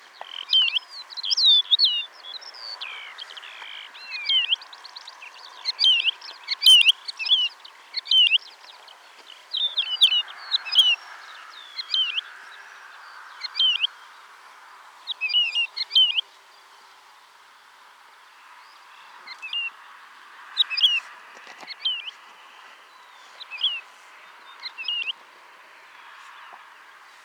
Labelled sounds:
Woodlark (Lullula arborea)
- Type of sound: alarm call, call, interaction calls
- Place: Puimoisson, Alpes-de-Haute-Provence, Provence-Alpes-Côte d'Azur, France
- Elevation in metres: 650
- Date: 2018-06-17 06:30